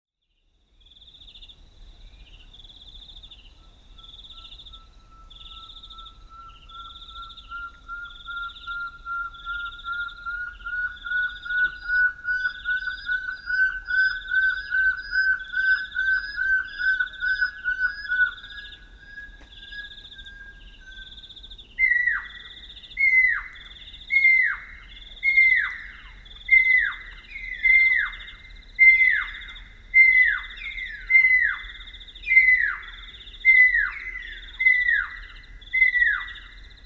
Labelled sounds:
Pearl-spotted Owlet (Glaucidium perlatum)
- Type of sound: song
- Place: Northern Tuli Game Reserve, Botswana
- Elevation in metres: 550
- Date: 2023-09-08 04:00